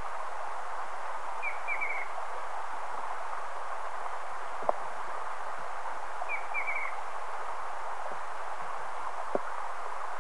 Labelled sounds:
Equatorial Antpitta (Grallaria saturata)
- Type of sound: song